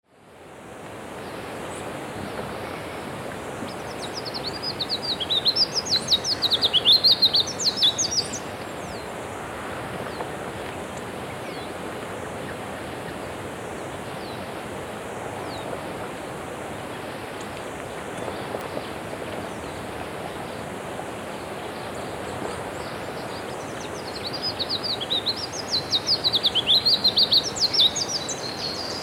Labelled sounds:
Spectacled Whitestart (Myioborus melanocephalus)
- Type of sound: song
- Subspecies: ruficoronatus
- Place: Napo: Salcedo-Tena road at Río Anatenorio, Ecuador
- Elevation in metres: 3280
- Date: 1996-01-22